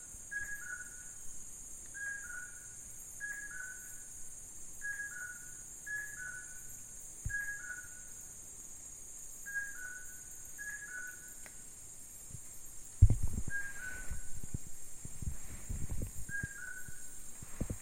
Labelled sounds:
Chestnut-headed Crake (Rufirallus castaneiceps)
- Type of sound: song